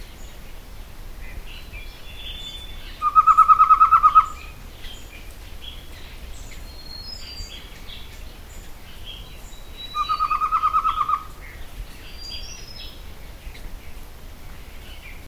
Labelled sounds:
Slender-billed Scimitar Babbler (Pomatorhinus superciliaris)
- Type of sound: song